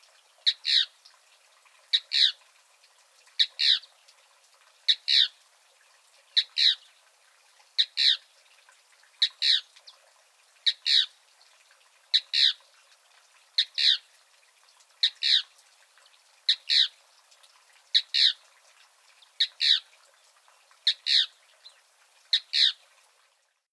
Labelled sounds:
White-browed Tapaculo (Scytalopus superciliaris)
- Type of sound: song